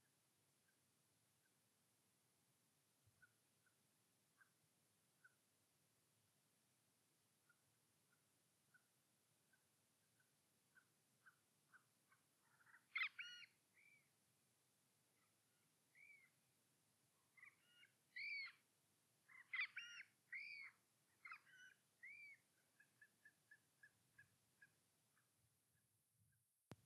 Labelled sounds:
White-tailed Ptarmigan (Lagopus leucura)